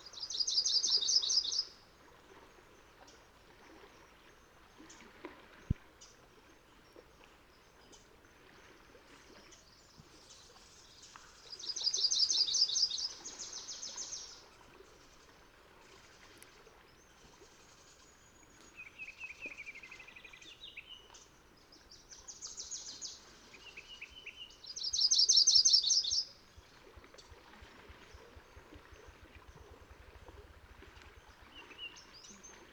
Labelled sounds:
Myrtle Warbler (Setophaga coronata)
- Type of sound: song